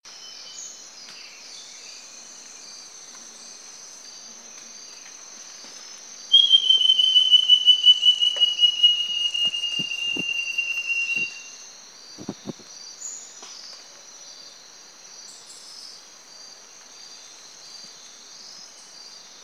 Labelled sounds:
Wing-banded Wren (Microcerculus bambla)
- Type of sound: song
- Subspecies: albigularis
- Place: Rio Bigal Biological Reserve, Orellana, Ecuador
- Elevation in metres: 950
- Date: 2017-11-05 17:00
- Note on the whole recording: Same individual as in XC394683